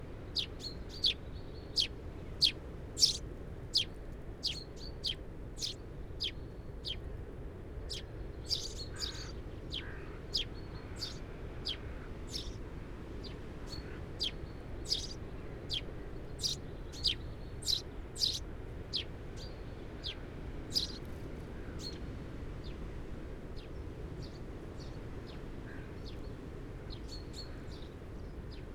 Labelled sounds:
Eurasian Tree Sparrow (Passer montanus)
- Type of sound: call
- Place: Ryedale District (near West Lutton), North Yorkshire, England, United Kingdom
- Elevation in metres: 100
- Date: 2015-03-02 07:39